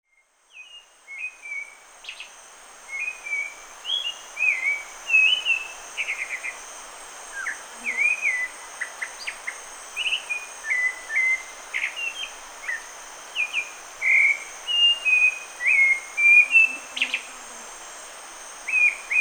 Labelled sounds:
Hauxwell's Thrush (Turdus hauxwelli)
- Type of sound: canto
- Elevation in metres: 90
- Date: 2018-07-04 17:30